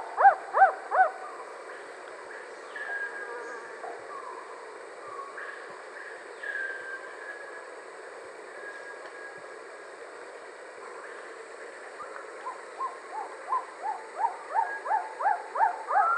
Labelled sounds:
Black-tailed Trogon (Trogon melanurus)
- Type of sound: song